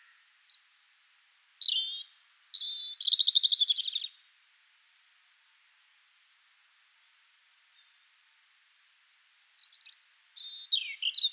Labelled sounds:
European Robin (Erithacus rubecula)
- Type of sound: song
- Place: Caniac-du-Causse, Lot, Occitanie, France
- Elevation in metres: 360
- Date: 2019-05-02 16:30
- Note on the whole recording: Bird sing from a tree in the Causses du Quercy (limestone plateau with karst landforms). Distance: ~5m Edits: -24dB high-pass filter at 1700Hz Equipment: Sennheiser ME66/K6, Rycote Windjammer, Tascam DR-05